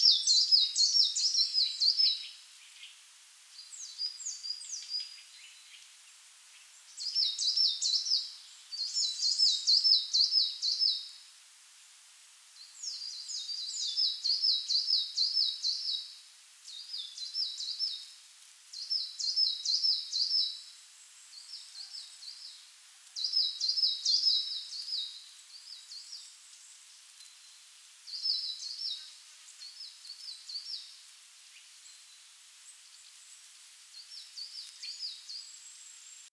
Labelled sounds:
Coal Tit (Periparus ater)
- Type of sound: song
- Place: forest near Hofstetten, Landsberg/Lech, Oberbayern, Bayern, Germany
- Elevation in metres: 650
- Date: 2016-08-26 11:48